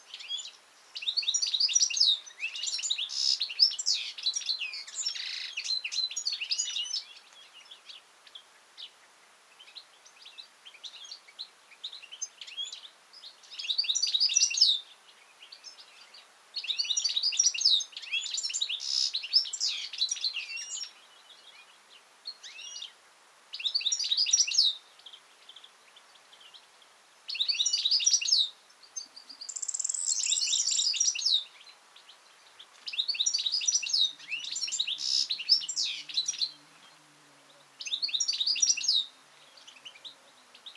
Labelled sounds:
European Goldfinch (Carduelis carduelis)